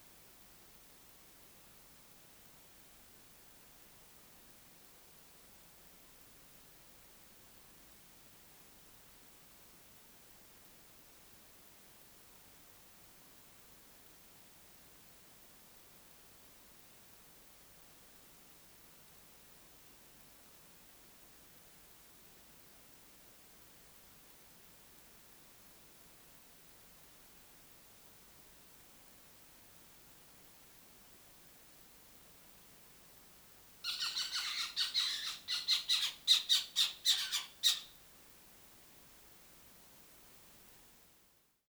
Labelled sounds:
Little Owl (Athene noctua)
- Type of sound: call